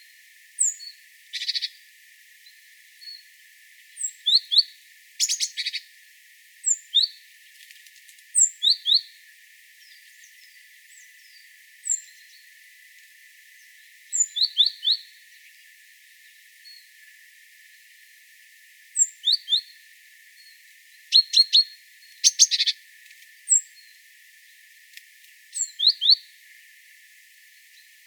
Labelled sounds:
Great Tit (Parus major)
- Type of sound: call